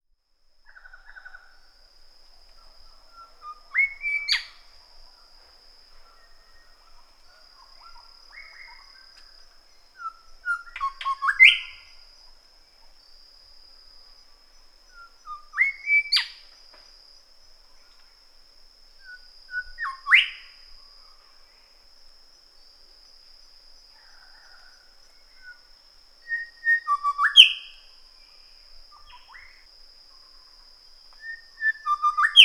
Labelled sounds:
Rufous Shrikethrush (Colluricincla rufogaster)
- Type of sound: song
- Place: Djiru, Cassowary Coast Regional, Queensland, Australia
- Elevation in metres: 150
- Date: 2012-10-31 15:00